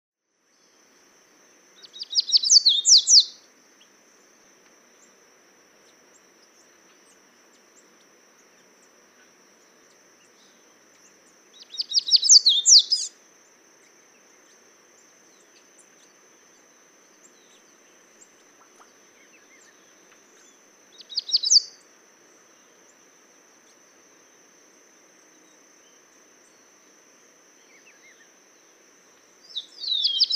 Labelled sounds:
Yellow-bellied Seedeater (Sporophila nigricollis)
- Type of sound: song
- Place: El Encanto Lodge, Palestina, Huila, Colombia
- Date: 2021-11-16 15:00